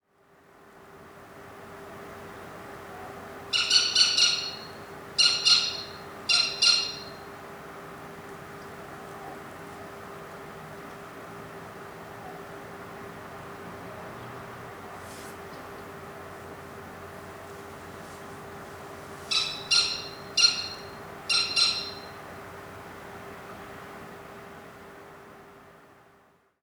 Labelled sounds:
Little Owl (Athene noctua)
- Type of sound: call
- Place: Luz de Tavira (near Luz (Luz de Tavira)), Tavira, Faro, Portugal
- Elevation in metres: 40
- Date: 2023-08-14 04:28